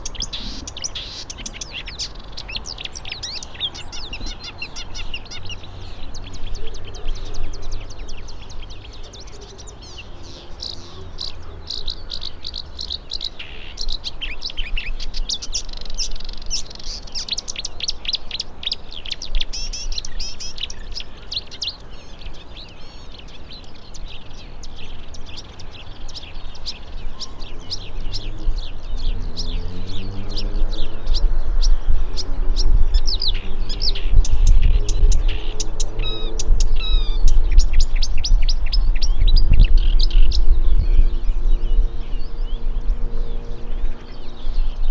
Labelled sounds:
Marsh Warbler (Acrocephalus palustris)
- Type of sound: song
- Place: Marki, Wołomin County, Masovian Voivodeship, Poland
- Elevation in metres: 90
- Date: 2014-05-31 05:30